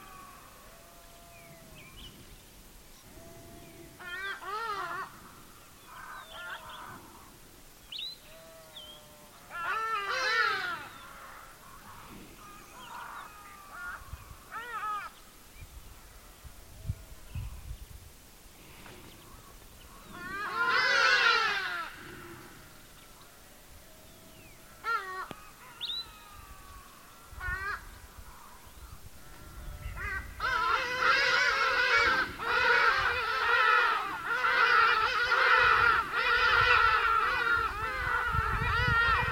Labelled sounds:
Hadada Ibis (Bostrychia hagedash)
- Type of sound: call